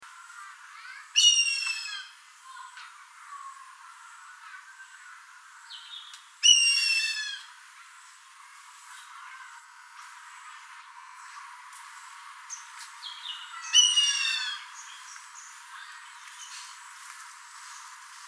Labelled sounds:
Indian Grey Hornbill (Ocyceros birostris)
- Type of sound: call, song
- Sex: female, male
- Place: Goncoi, Aldona, Bardez, Goa, India
- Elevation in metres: 20
- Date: 2014-06-13 16:35
- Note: There was a couple, male and female. Couldn't tell which one was making sound